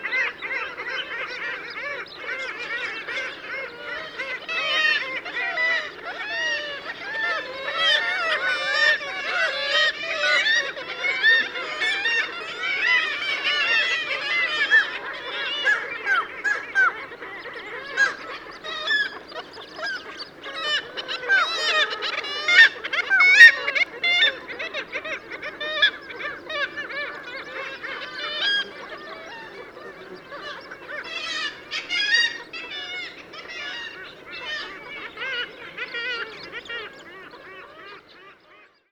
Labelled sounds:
Black-legged Kittiwake (Rissa tridactyla)
- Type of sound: call